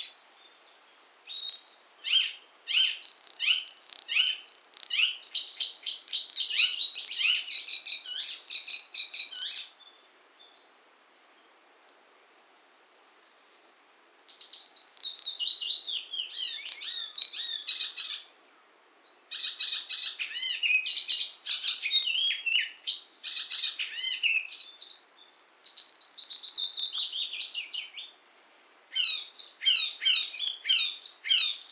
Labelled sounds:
Icterine Warbler (Hippolais icterina)